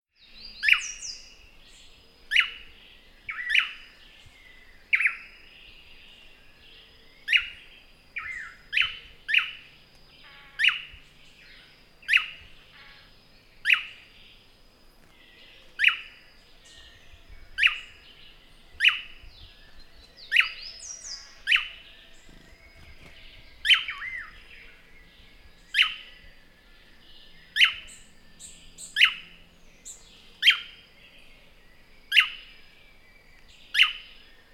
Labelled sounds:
Blue Manakin (Chiroxiphia caudata)
- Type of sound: song
- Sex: male
- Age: adult
- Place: Parque Natural Augusto Rushi, São José dos Campos, SP, Brazil
- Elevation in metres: 750
- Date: 2011-11-06 09:00
- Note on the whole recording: Gravado em um fragmento de floresta atlântica com 650 hec. em floresta secundária em estágio avancado de desenvolvimento